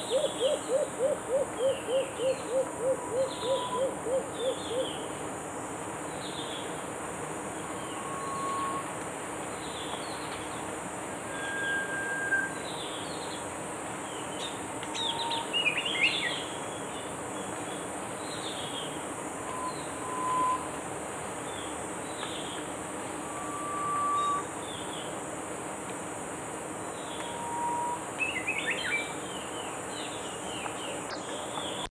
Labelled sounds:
Palau Bush Warbler (Horornis annae)
- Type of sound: song